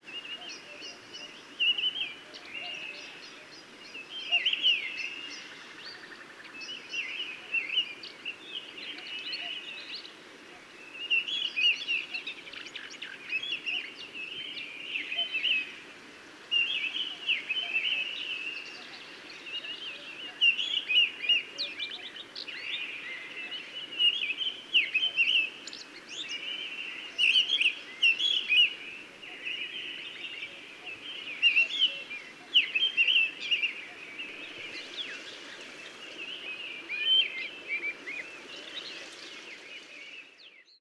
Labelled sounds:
Mistle Thrush (Turdus viscivorus)
- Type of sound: song
- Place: PN de Monfrague, Extremadura, Spain
- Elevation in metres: 280
- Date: 2013-04-04 07:29